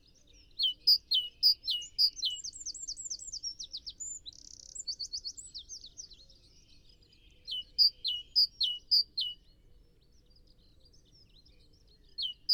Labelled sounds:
Great Tit (Parus major)
- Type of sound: call